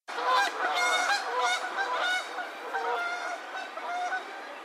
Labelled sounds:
Canada Goose (Branta canadensis)
- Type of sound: flight call
- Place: Pigeon Forge, Sevier, Tennessee, United States
- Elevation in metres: 300
- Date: 2013-04-23 09:00
- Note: 3 birds flying